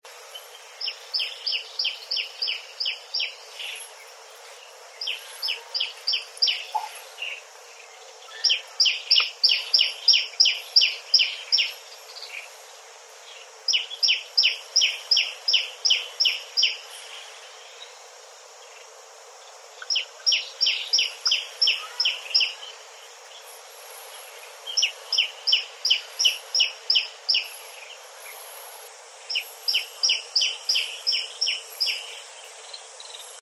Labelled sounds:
Common Tailorbird (Orthotomus sutorius)
- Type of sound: call
- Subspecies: longicauda
- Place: Sun Yat-sen University, Guangzhou Shi, Guangdong Sheng, China
- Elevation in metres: 20
- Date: 2014-07-16 10:00